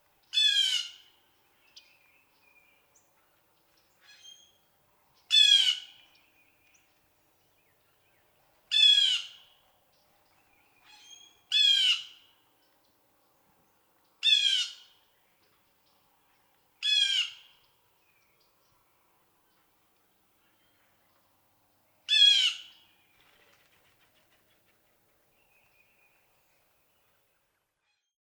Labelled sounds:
Blue Jay (Cyanocitta cristata)